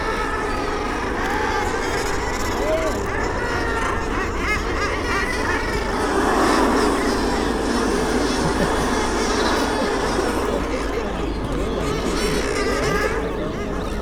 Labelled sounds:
Common Murre (Uria aalge)
- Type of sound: call, song
- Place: Seahouses, Northumberland, England, United Kingdom
- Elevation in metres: 0
- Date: 2012-05-28 11:29